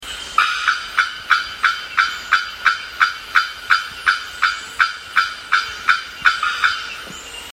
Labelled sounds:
Bearded Bellbird (Procnias averano)
- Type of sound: call
- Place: Asa Wright Nature Center, Trinidad & Tobago
- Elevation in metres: 500
- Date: 2008-07-25 9:30
- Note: The 'banging on a tin pan' type call